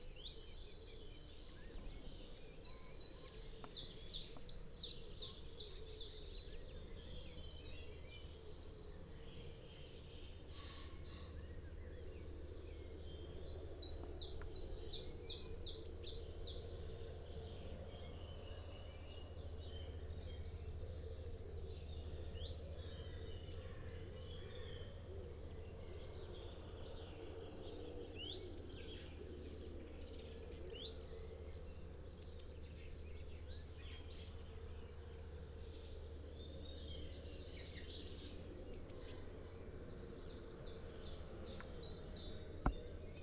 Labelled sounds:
Common Chiffchaff (Phylloscopus collybita)
- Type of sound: call, song
- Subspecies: collybita
- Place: Ryedale District (near West Lutton), North Yorkshire, England, United Kingdom
- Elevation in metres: 100
- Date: 2022-04-15 07:55